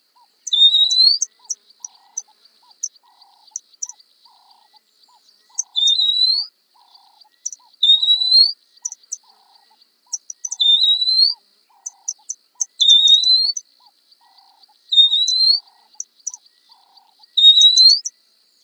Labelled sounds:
Black-faced Waxbill (Brunhilda erythronotos)
- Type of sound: call, song
- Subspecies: erythronotos
- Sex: female, male
- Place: Nala Local Municipality (near Winkelpos), Lejweleputswa, Free State, South Africa
- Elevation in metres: 1300
- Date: 2021-05-03 13:30